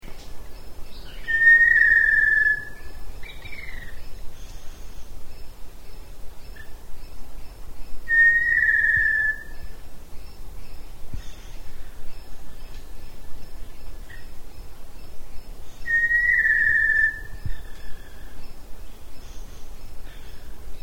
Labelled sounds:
Little Tinamou (Crypturellus soui)
- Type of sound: song
- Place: Old rd Cochabamba - V. Tunari, Camp 5; Carrasco NP, Cochabamba, Bolivia
- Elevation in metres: 700
- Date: 1996-10-09 9:45